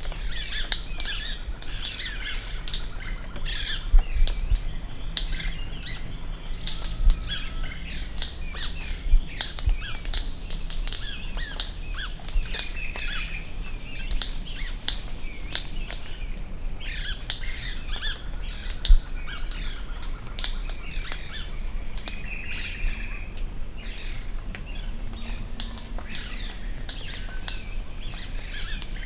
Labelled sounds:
White-bearded Manakin (Manacus manacus)
- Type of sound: call